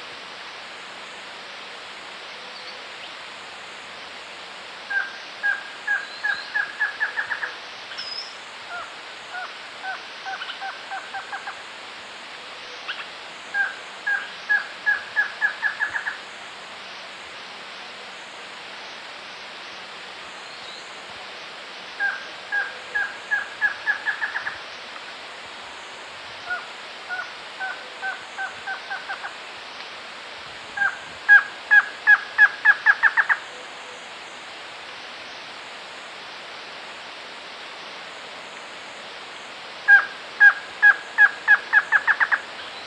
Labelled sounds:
Northern Slaty Antshrike (Thamnophilus punctatus)
- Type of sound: song